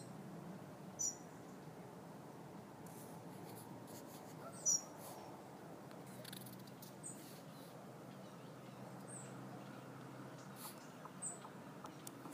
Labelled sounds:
Dunnock (Prunella modularis)
- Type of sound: call